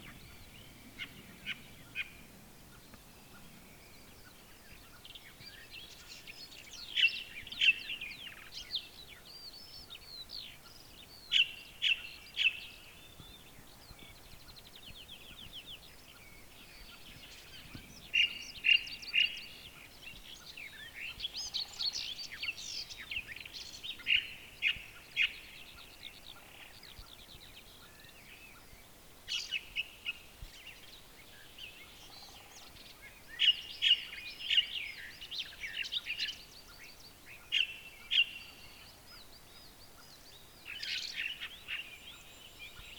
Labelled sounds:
Ring Ouzel (Turdus torquatus)
- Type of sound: song
- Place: La Motte-Saint-Martin, Isere, Rhone-Alpes, France
- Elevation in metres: 1500
- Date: 2013-05-20 07:30